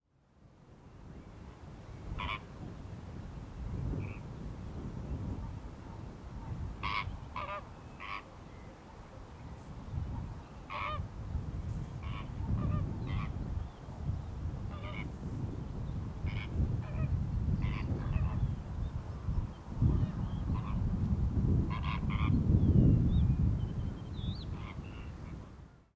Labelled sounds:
Greater Flamingo (Phoenicopterus roseus)
- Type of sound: flight call
- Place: Salinas da Ribeira do Almargem, Tavira, Faro, Portugal
- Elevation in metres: 0
- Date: 2020-09-27 18:37